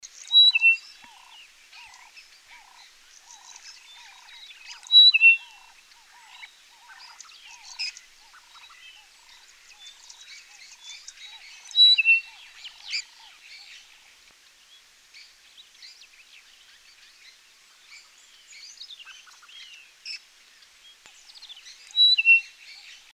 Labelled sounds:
Rosy-patched Bushshrike (Telophorus cruentus)
- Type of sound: call, flight call
- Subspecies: hilgerti
- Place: Buffalo Springs NP, Kenya
- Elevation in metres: 900
- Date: 2018-11-16 08:10